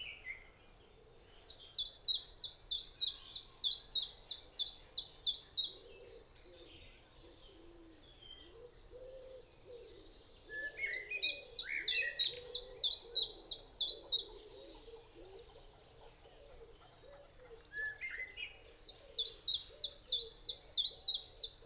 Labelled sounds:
Common Chiffchaff (Phylloscopus collybita)
- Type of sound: song